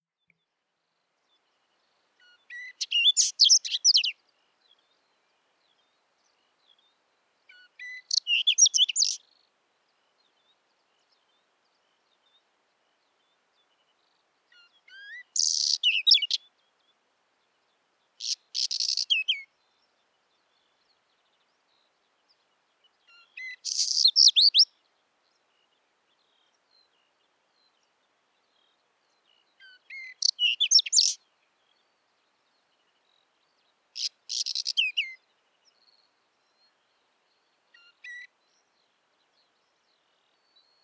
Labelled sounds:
Whinchat (Saxicola rubetra)
- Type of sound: song
- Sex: male
- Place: Jõgisoo, Järva Parish, Järva maakond, Estonia
- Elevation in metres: 100
- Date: 2021-06-26 07:30
- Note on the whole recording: HPF. Same as XC659263